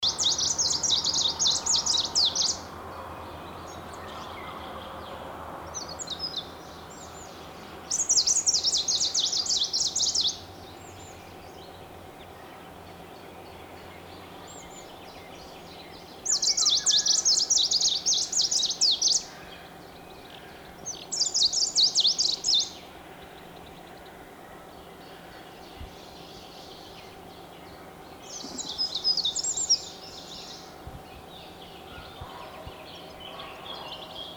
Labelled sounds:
Green Warbler (Phylloscopus nitidus)
- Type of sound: song
- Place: Goris, Armenia
- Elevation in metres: 1500
- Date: 2018-05-12 07:30